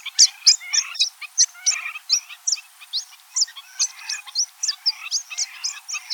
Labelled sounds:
Pin-tailed Whydah (Vidua macroura)
- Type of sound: flight call
- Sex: male
- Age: adult
- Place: City of Matlosana (near Klerksdorp), Southern DC, North West, South Africa
- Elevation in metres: 1400
- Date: 2021-01-09 16:00
- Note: Bird displaying over grassy area surrounding dam